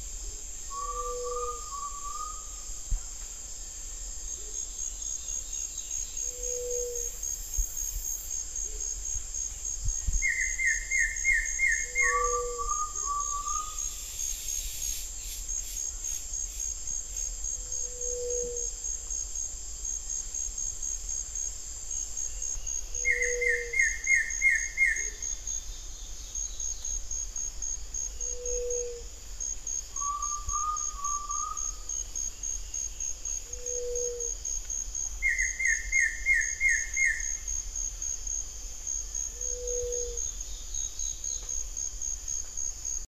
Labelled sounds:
Goeldi's Antbird (Percnostola goeldii)
- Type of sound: song